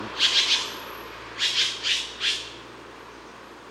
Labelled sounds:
Taiwan Blue Magpie (Urocissa caerulea)
- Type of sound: call
- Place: Meishan, Taiwan
- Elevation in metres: 850
- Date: 2021-03-18 16:30